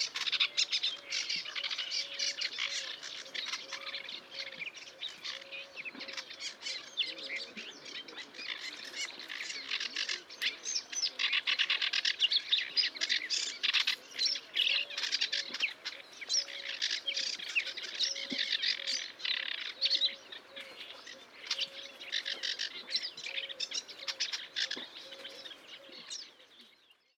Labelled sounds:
Eurasian Reed Warbler (Acrocephalus scirpaceus)
- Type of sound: song